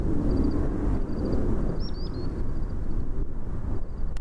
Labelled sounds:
Common Sandpiper (Actitis hypoleucos)
- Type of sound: nocturnal flight call
- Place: Fléron, Liège, Wallonie, Belgium
- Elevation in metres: 200
- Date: 2022-05-06 22:02